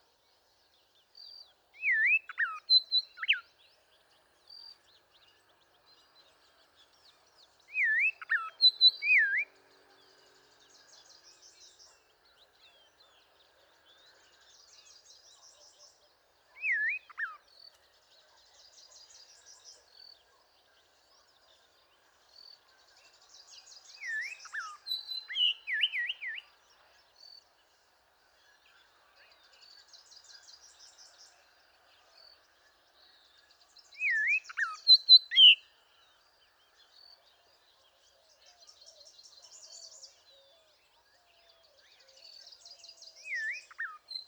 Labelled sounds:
Blue Mockingbird (Melanotis caerulescens)
- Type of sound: song